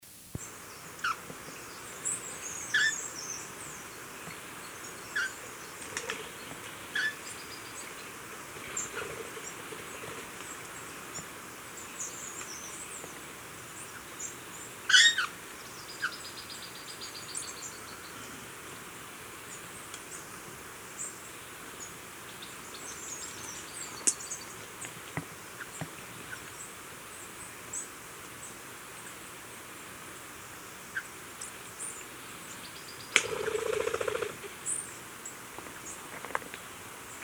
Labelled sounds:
Red-faced Parrot (Hapalopsittaca pyrrhops)
- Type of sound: call
- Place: Loja: above Jimbura, Ecuador
- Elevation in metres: 3000
- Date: 1992-11-11 14:38